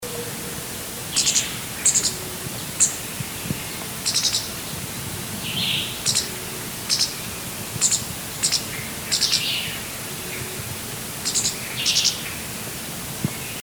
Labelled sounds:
Star-throated Antwren (Rhopias gularis)
- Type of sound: call
- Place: Piedade, São Paulo state, Brazil
- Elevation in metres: 781